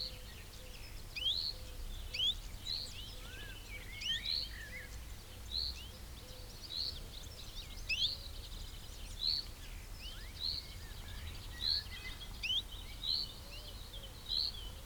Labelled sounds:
Common Chiffchaff (Phylloscopus collybita)